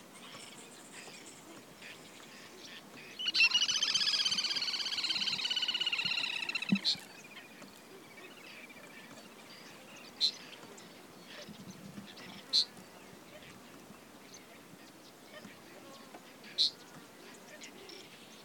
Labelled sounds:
Little Grebe (Tachybaptus ruficollis)
- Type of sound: call